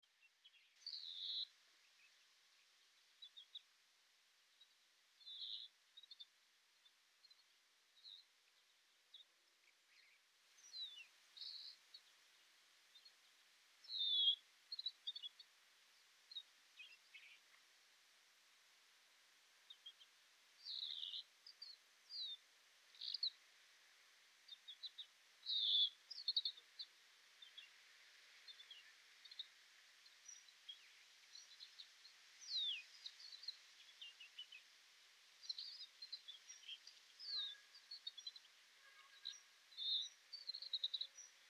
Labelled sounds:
Grey-capped Greenfinch (Chloris sinica)
- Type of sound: subsong
- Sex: male
- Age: adult
- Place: Shanghai, Shanghai Shi, Haiwan Forest Park, China
- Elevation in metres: 0
- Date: 2022-10-23 13:00
- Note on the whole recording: sing on line